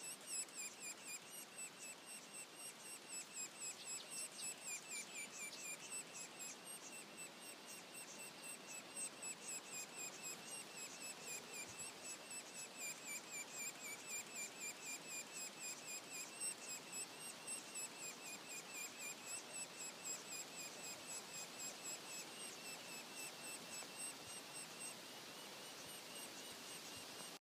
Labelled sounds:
Red-naped Sapsucker (Sphyrapicus nuchalis)
- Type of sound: begging call